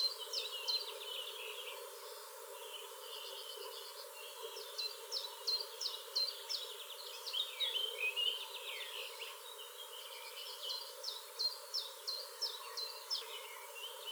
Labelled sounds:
Common Chiffchaff (Phylloscopus collybita)
- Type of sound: song